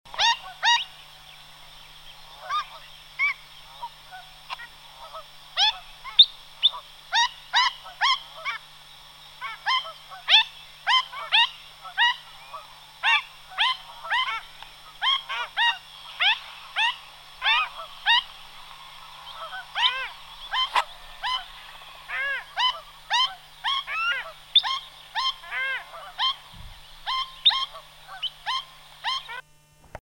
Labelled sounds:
Black Stilt (Himantopus novaezelandiae)
- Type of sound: calls made between probing in mud
- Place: on flats between Lake Tekapo and Lake Alexandrina (western shore), New Zealand
- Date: 2000-12-13 09:00